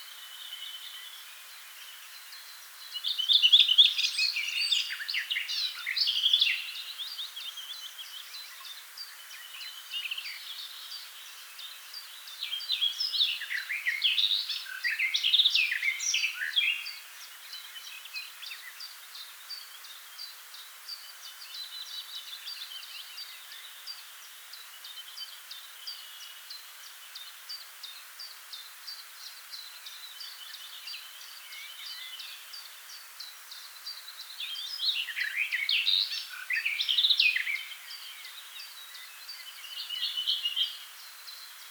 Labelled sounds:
Garden Warbler (Sylvia borin)